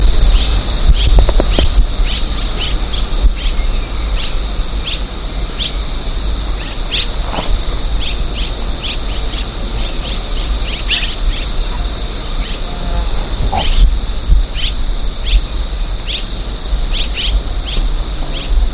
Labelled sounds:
Striated Swallow (Cecropis striolata)
- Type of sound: call
- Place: Luzon, Cagayan Province, Isabella, Sierra Madre Mts., Mt. Hamut, Philippines
- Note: Previously published on AVoCet as AV5203. Certainty: 100%. ID determined by: seen. Age: GPS: Xeno-canto. Recorded May 22-23, 1997